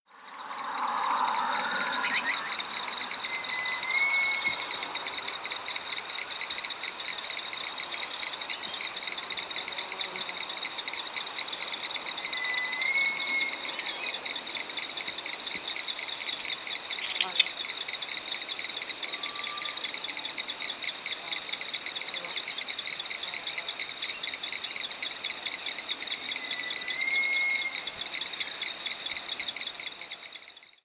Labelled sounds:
Little Tinamou (Crypturellus soui)
- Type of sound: song
- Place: Savane Beauséjour, Montsinéry-Tonnegrande, French Guiana
- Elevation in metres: 10
- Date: 2020-02-20 19:00
- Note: Id bases on the resemblance with XC387849 and XC221902